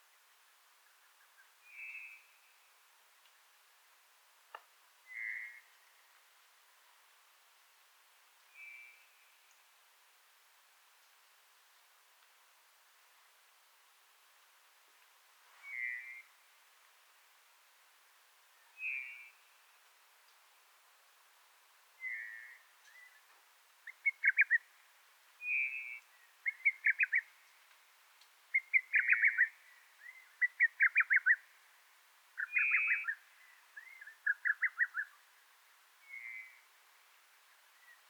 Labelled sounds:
Lesser Cuckoo (Cuculus poliocephalus)
- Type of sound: song